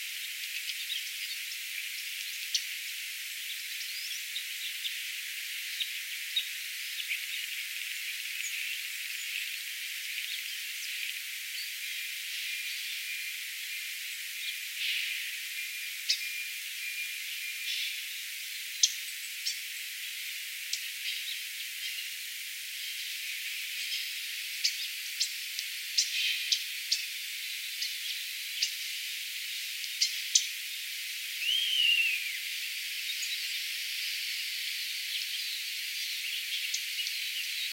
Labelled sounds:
Black-throated Grey Warbler (Setophaga nigrescens)
- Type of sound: call